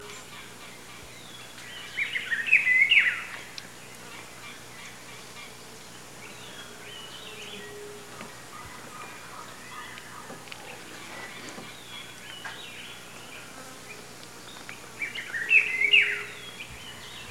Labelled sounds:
Rufous-browed Peppershrike (Cyclarhis gujanensis)
- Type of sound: song
- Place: Rancho Cielito, Tamaulipas, Mexico
- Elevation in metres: 100
- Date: 2000-06-03 14:00
- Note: ID certainty 90%. (Archiv. tape 102 side B track 27 seq. A)